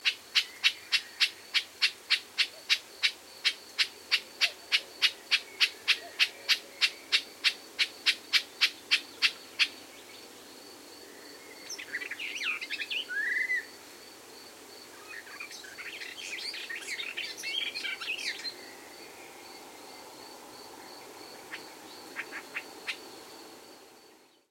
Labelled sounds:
Garden Warbler (Sylvia borin)
- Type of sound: alarm call, song
- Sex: male
- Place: Béruges, Vienne, Poitou-Charentes, France
- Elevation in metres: 130
- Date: 2013-06-06 20:30